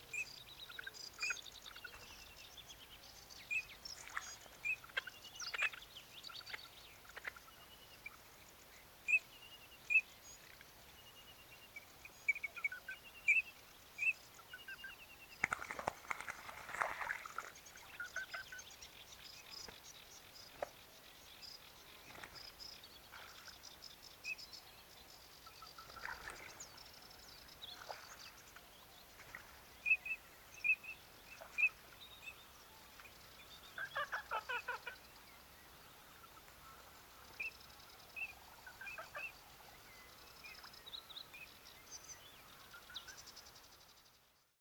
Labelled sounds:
Eurasian Teal (Anas crecca)
- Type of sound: call